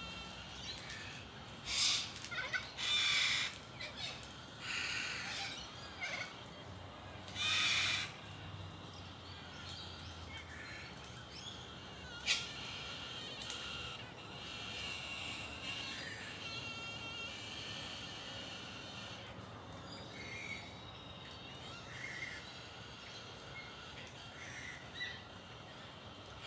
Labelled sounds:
Little Corella (Cacatua sanguinea)